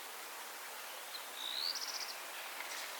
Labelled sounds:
Black Redstart (Phoenicurus ochruros)
- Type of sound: call
- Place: Baix Camp (near Cambrils), Tarragona, Catalunya, Spain
- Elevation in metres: 0
- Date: 2020-11-14 09:30